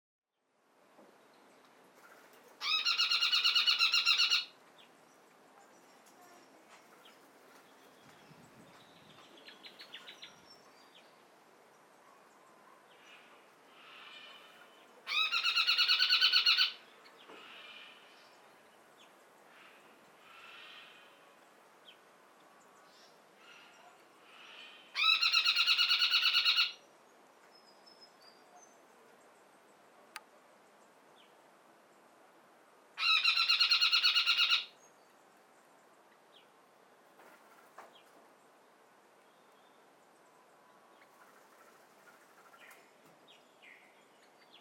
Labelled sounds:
Leaden Flycatcher (Myiagra rubecula)
- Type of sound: alarm call
- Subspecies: rubecula
- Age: juvenile
- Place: Goldie, Macedon Ranges Shire, Victoria, Australia
- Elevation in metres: 550
- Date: 2020-03-27 11:00
- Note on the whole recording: Same bird as XC552281